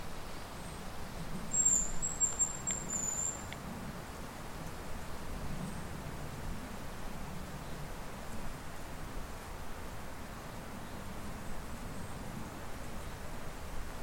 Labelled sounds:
Hazel Grouse (Tetrastes bonasia)
- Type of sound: song
- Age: adult
- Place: Rogojel, Sacuieu, Cluj County, Romania
- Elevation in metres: 1200
- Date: 2015-08-25 11:15
- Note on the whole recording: No modification. Two Hazel Grouse were flushed from along the road. With playback, one flew back and started to sing. Mixed forest with deciduous and coniferous trees